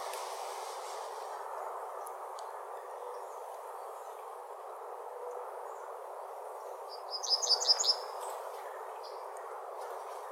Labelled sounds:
Yellowhammer (Emberiza citrinella)